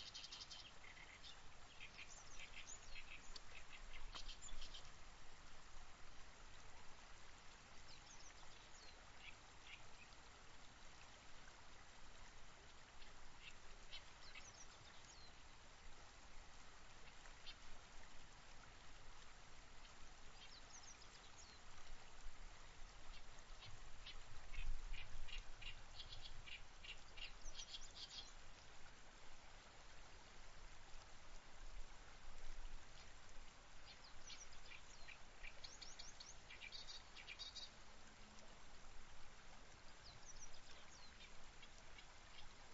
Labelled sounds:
Oriental Reed Warbler (Acrocephalus orientalis)
- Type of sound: song